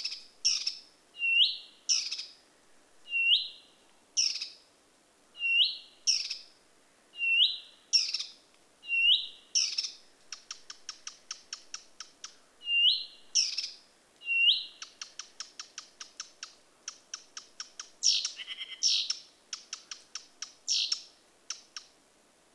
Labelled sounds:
Blyth's Reed Warbler (Acrocephalus dumetorum)